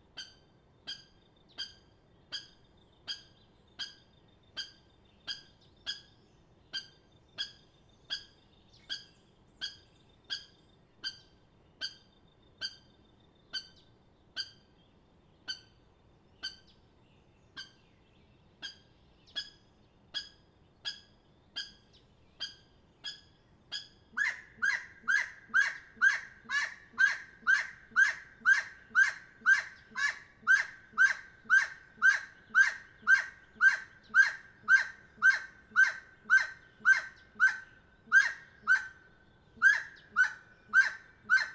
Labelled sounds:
Slaty-breasted Wood Rail (Aramides saracura)
- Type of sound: call